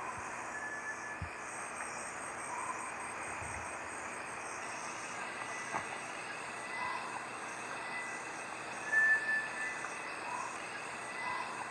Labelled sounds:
Bartlett's Tinamou (Crypturellus bartletti)